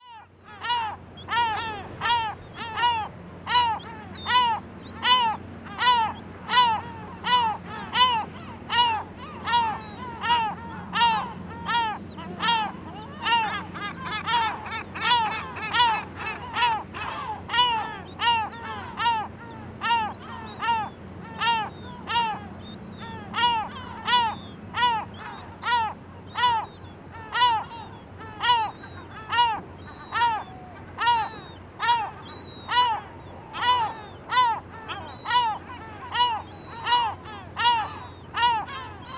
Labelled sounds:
Yellow-legged Gull (Larus michahellis)
- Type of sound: call
- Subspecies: michahellis
- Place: Iles du Frioul, Marseille, Bouches-du-Rhône, Provence-Alpes-Côte d'Azur, France
- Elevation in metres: 30
- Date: 2015-05-24 11:00